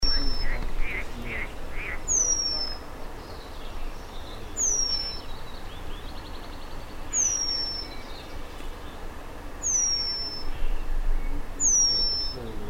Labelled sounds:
Eurasian Penduline Tit (Remiz pendulinus)
- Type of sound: song
- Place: Tähtvere Parish, Tartu maakond, Estonia
- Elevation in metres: 30
- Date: 2016-05-07 08:00